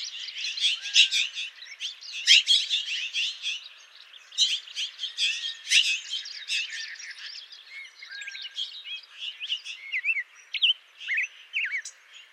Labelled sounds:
Black-headed Grosbeak (Pheucticus melanocephalus)
- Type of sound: song